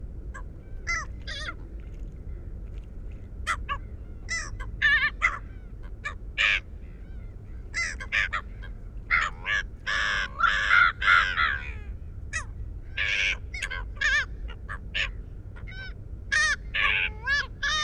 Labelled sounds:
Slender-billed Gull (Chroicocephalus genei)
- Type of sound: call
- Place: Hyères, Var, Provence-Alpes-Côte d'Azur, France
- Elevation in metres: 0
- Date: 2018-05-01 11:30